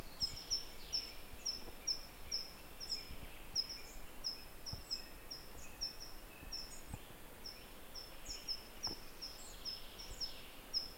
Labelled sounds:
Tree Pipit (Anthus trivialis)
- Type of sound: call
- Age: adult
- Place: Medno, Brescki rajon, Brest Region, Belarus
- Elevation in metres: 150
- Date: 2021-06-01 09:20